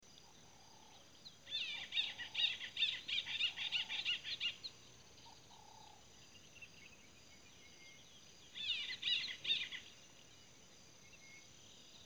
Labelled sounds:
Black-lored Babbler (Turdoides sharpei)
- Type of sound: call
- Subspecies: sharpei
- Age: adult
- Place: Ruma National Park, Kenya
- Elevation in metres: 1200
- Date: 2020-03-07 07:00